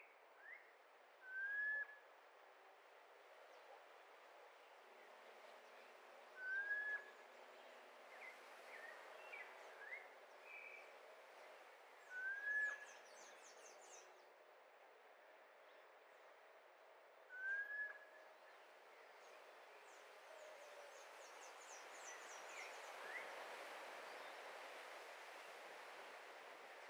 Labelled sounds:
Lesser Ground Cuckoo (Morococcyx erythropygus)
- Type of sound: call